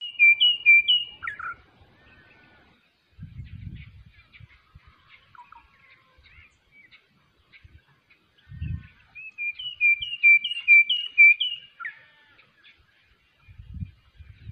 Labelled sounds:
Rüppell's Robin-Chat (Cossypha semirufa)
- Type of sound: imitation, song
- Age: adult
- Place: Mandegee farm, oloitoktok, Kenya
- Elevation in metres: 1500
- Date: 2020-10-25 7:01